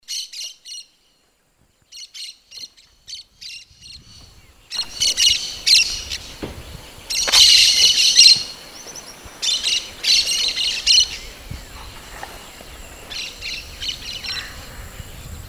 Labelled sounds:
Cobalt-winged Parakeet (Brotogeris cyanoptera)
- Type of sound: flight call
- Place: Musacarucha, Loreto, Peru
- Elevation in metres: 150
- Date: 2013-06-07 09:00